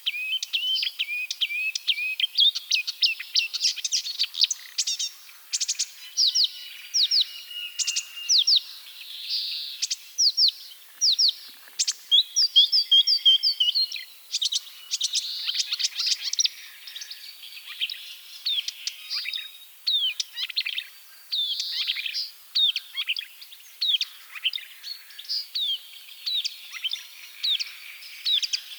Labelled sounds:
Marsh Warbler (Acrocephalus palustris)
- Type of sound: song